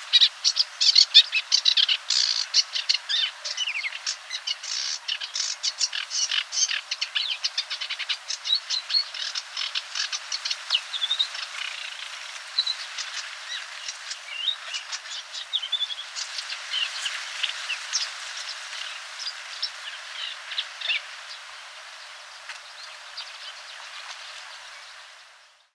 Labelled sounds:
Moustached Warbler (Acrocephalus melanopogon)
- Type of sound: song